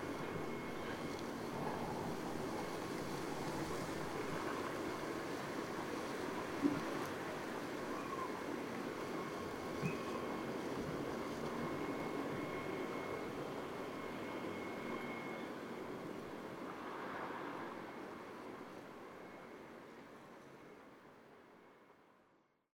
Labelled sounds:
Little Owl (Athene noctua)